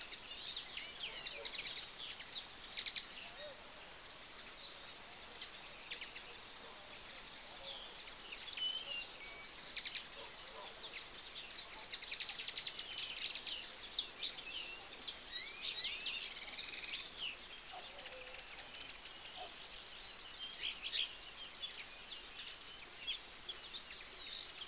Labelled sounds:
Common Linnet (Linaria cannabina)